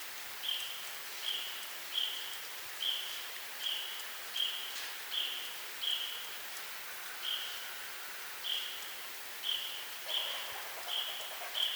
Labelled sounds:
Carolina Wren (Thryothorus ludovicianus)
- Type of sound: call